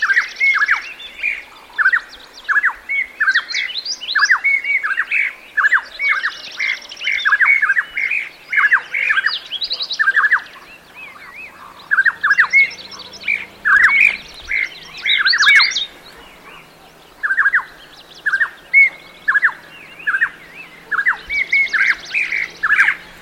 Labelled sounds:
Black-streaked Scimitar Babbler (Erythrogenys gravivox)